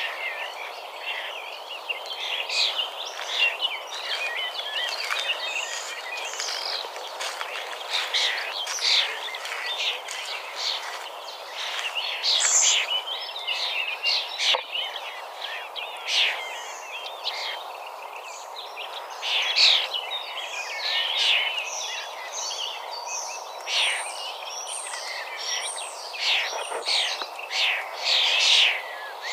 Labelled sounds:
Common Starling (Sturnus vulgaris)
- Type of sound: call